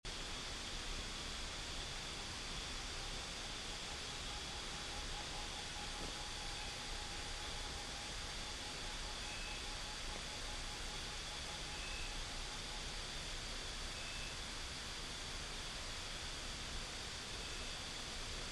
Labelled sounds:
Rufescent Screech Owl (Megascops ingens)
- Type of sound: song
- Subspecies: colombianus
- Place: Montezuma Peak Road, Pueblo Rico, Risaralda, W Andes - Tatama National Park, Colombia
- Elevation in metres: 1500
- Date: 2016-04-11 05:30
- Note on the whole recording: Probably same bird as heard in XC315897, although more than one was singing. Much running water sounds from the nearby river